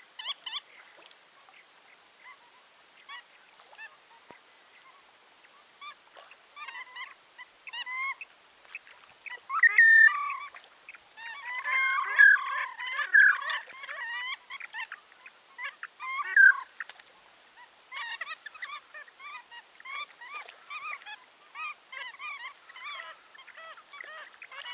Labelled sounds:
Hooded Grebe (Podiceps gallardoi)